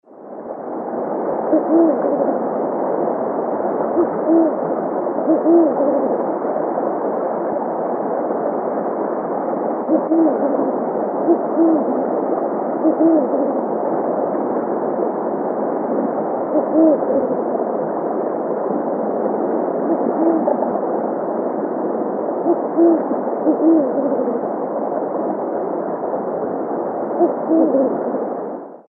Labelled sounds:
Lesser Horned Owl (Bubo magellanicus)
- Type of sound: song
- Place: Santa Maria, Tierra del Fuego, XII Region, Chile
- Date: 2002-11-08